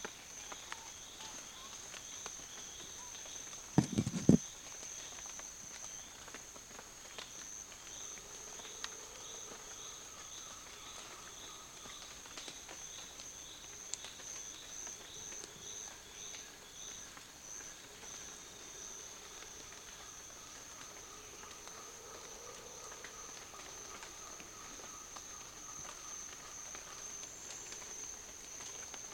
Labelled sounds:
Salvin's Curassow (Mitu salvini)
- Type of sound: call